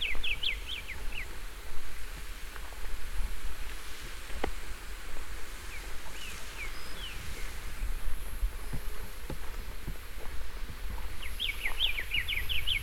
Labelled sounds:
Diademed Tanager (Stephanophorus diadematus)
- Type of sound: song